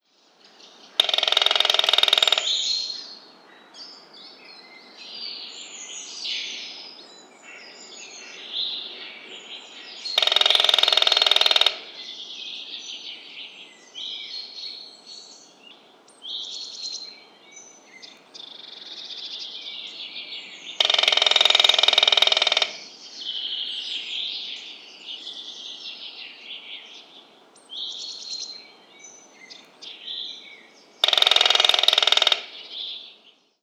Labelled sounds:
Grey-headed Woodpecker (Picus canus)
- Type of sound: drumming
- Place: Baggböle, Umeå, Västerbottens län, Sweden
- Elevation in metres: 10
- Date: 2022-04-04 07:00
- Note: Composite track, compressed intervals